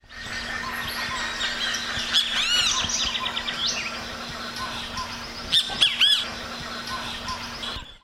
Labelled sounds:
Great Kiskadee (Pitangus sulphuratus)
- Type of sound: song
- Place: Los Llanos, Apure, Venezuela
- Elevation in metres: 90
- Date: 2010-02-09 00:00